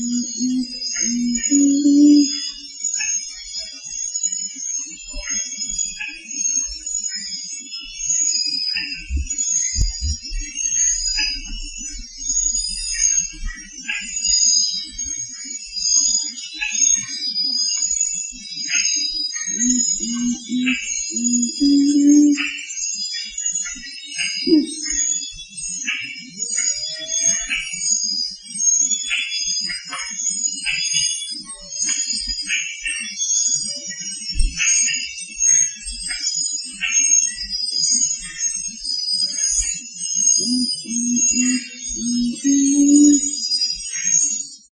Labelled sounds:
Nocturnal Curassow (Nothocrax urumutum)
- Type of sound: Song